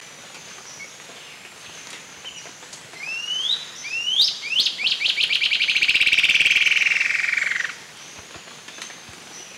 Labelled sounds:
Cinereous Antshrike (Thamnomanes caesius)
- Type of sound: song
- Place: km 88 area, Bolivar, Venezuela
- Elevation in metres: 100
- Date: 2002-07-25 07:00
- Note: ID certainty 100%. (Archiv. tape 152 side B track 7 seq. C)